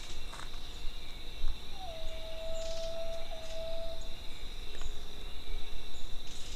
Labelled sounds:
Slaty-breasted Tinamou (Crypturellus boucardi)
- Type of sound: song
- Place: San Antonio, Cayo District, Belize
- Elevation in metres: 400
- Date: 2023-04-25 06:21